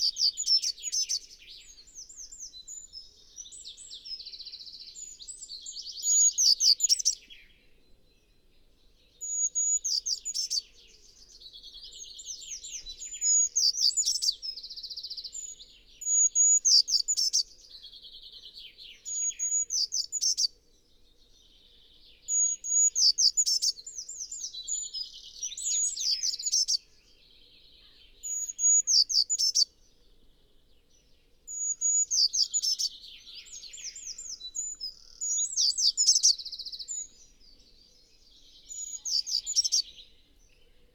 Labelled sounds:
Eurasian Blue Tit (Cyanistes caeruleus)
- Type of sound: call